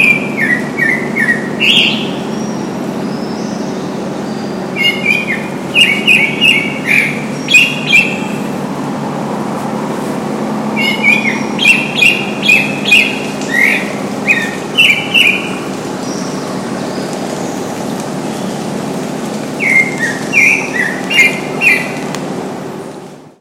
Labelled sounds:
Pale-breasted Thrush (Turdus leucomelas)
- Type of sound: song